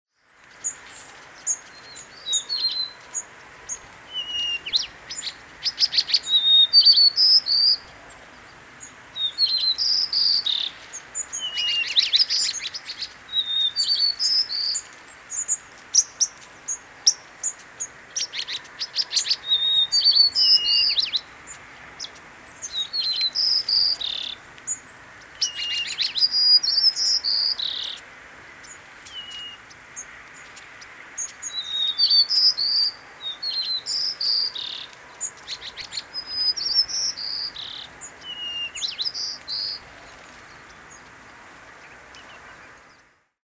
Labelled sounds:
White-crowned Sparrow (Zonotrichia leucophrys)
- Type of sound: call, song
- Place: Tijuana Slough NWR, trail from south end of 5th street, Imperial Beach, California, United States
- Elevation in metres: 0
- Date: 2018-10-31 06:59